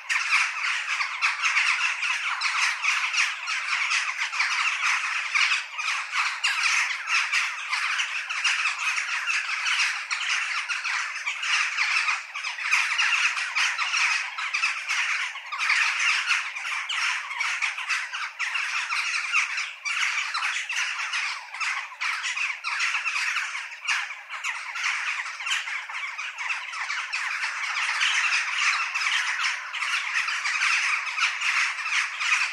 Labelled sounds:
Western Jackdaw (Coloeus monedula)
- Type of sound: call